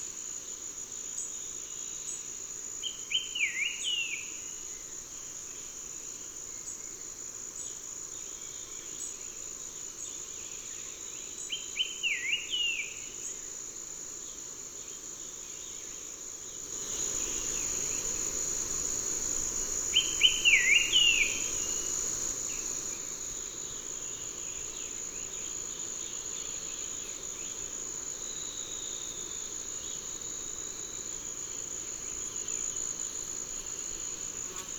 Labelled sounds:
Rufous-backed Sibia (Leioptila annectens)